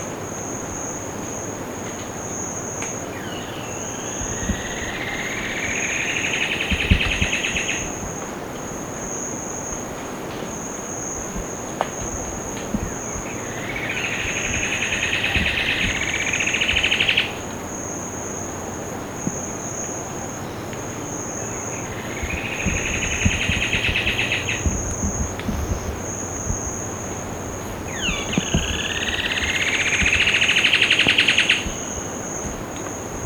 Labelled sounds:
Common Paradise Kingfisher (Tanysiptera galatea)
- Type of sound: song